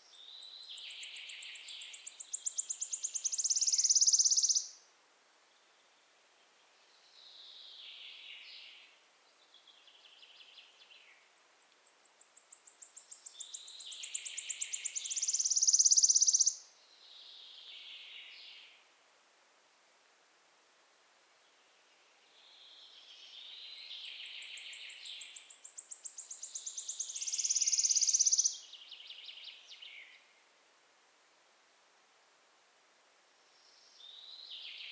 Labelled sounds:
Wood Warbler (Phylloscopus sibilatrix)
- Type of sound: song